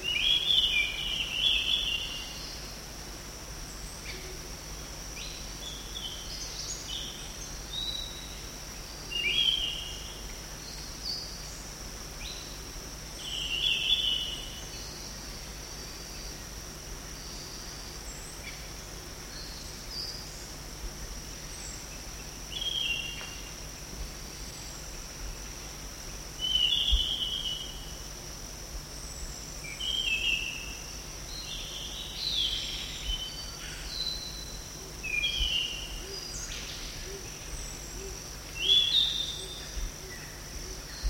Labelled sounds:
Orange-sided Thrush (Geokichla peronii)
- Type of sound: song